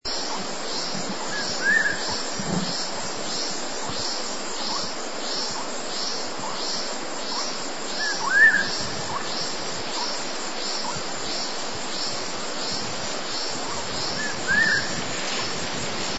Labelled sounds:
Large Hawk-Cuckoo (Hierococcyx sparverioides)
- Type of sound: song
- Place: Doi Inthanon, Thailand